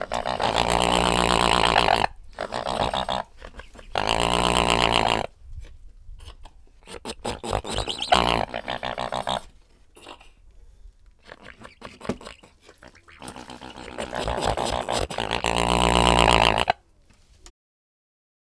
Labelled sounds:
Mute Swan (Cygnus olor)
- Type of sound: cheering sounds
- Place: Archigny, Vienne, Poitou-Charentes, France
- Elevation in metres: 130
- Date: 2011-01-02 09:30
- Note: 4 nearly adults, 3 female, 1 male. This is the "snorting" sound, heard when the birds are relaxed or happy. This example, very dynamic, can be heard when the swans are extremely happy. This behavior is usually fading when the birds become fully grown. The recording was made 1 meter away